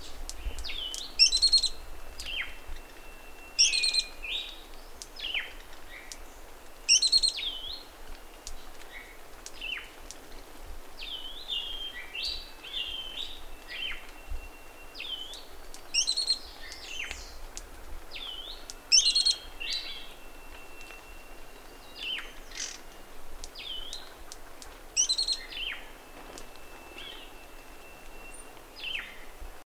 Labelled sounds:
Serra do Mar Tyrannulet (Phylloscartes difficilis)
- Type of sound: song